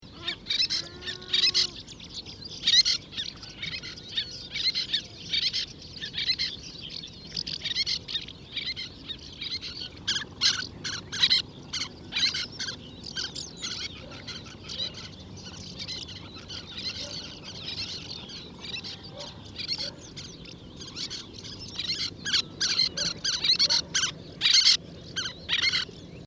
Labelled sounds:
Little Tern (Sternula albifrons)
- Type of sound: call
- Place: Lesbos Prefecture, North Aegean, Egeo, Greece
- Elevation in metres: 0
- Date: 2014-05-14 08:30